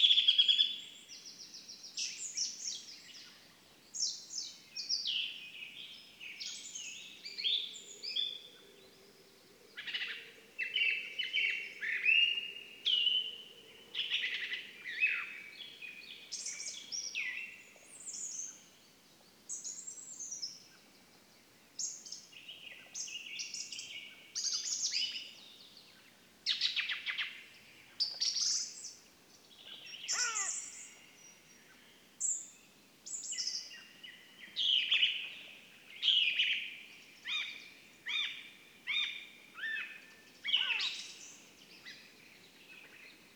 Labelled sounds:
Song Thrush (Turdus philomelos)
- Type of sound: song